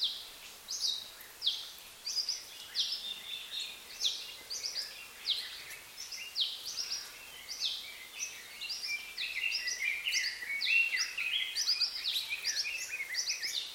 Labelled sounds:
Hawaii Creeper (Loxops mana)